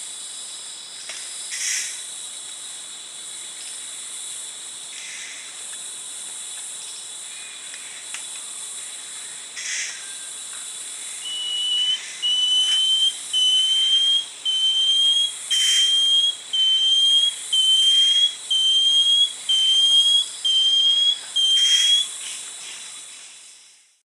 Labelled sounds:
Banded Antbird (Dichrozona cincta)
- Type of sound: song